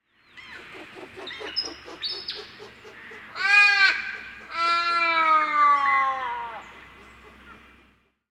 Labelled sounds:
Australian Raven (Corvus coronoides)
- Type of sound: call
- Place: Warrumbungle National Park, New South Wales, Australia
- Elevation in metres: 460
- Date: 2015-03-31 17:00